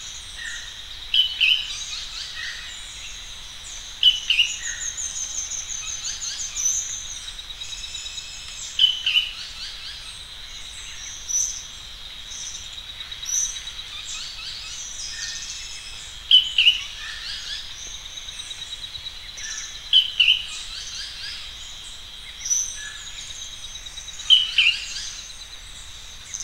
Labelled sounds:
Ferruginous Antbird (Drymophila ferruginea)
- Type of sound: song